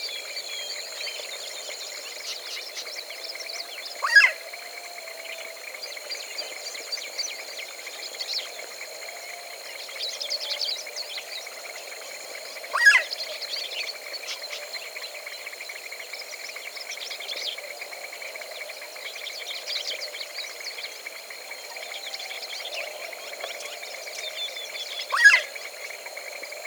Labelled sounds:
Elegant Quail (Callipepla douglasii)
- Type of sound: song